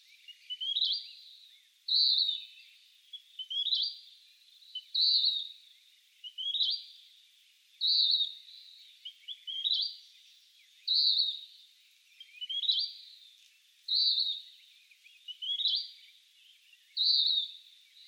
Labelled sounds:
Western Wood Pewee (Contopus sordidulus)
- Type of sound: dawn song